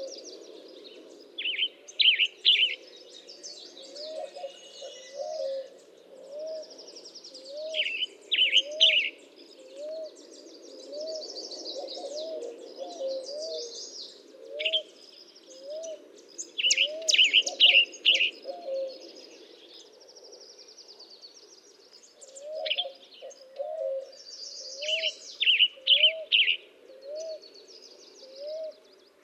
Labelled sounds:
Common Ground Dove (Columbina passerina)
- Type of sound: song